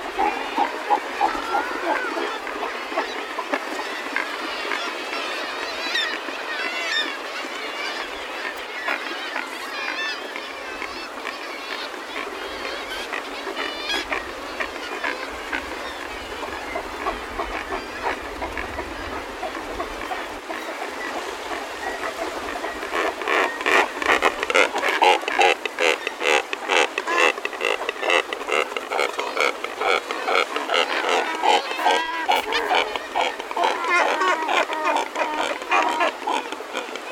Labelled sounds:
European Shag (Gulosus aristotelis)
- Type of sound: call